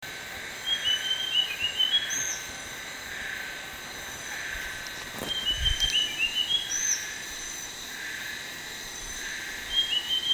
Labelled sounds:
Pale Blue Flycatcher (Cyornis unicolor)
- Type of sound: song
- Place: Kuching (near Siburan), Bahagian Kuching, Sarawak, Malaysia
- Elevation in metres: 950
- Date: 2018-03-30 11:00